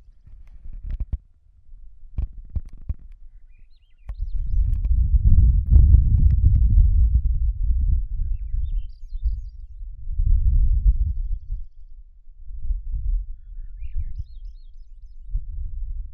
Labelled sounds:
Swainson's Thrush (Catharus ustulatus)
- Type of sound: song